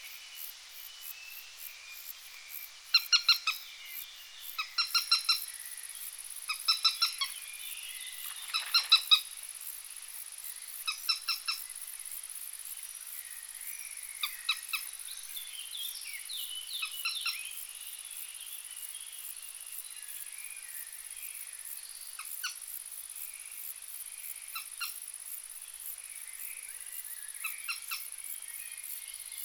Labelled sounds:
Common Moorhen (Gallinula chloropus)
- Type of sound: call